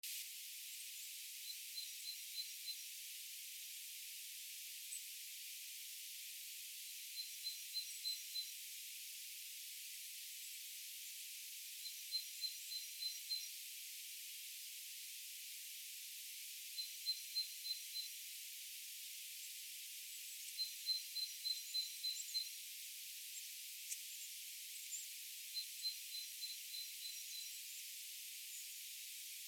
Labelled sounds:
Great Tit (Parus major)
- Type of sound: song
- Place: Siebentischwald, Augsburg, Bavarian Swabia, Bavaria -rewe.tassi 1, Germany
- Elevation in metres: 500
- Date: 2017-03-12 14:00